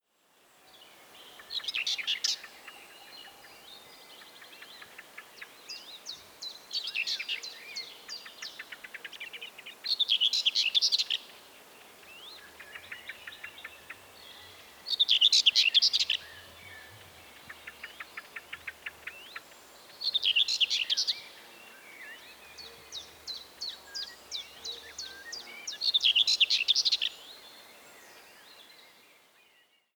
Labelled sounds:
Common Whitethroat (Curruca communis)
- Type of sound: song
- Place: Saint-Vallier-de-Thiey, Alpes-Maritimes, Provence-Alpes-Côte d'Azur, France
- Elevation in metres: 950
- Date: 2015-05-09 11:30
- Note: High-pass filter (500Hz, 6bB)